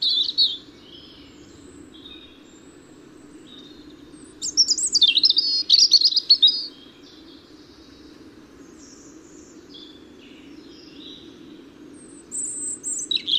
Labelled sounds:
European Robin (Erithacus rubecula)
- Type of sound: song